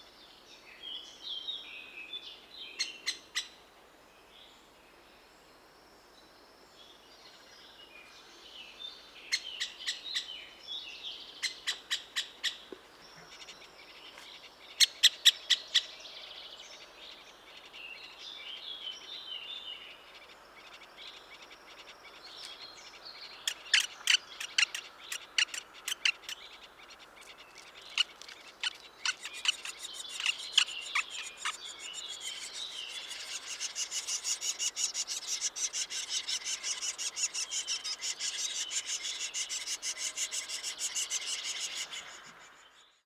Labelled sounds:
Middle Spotted Woodpecker (Dendrocoptes medius)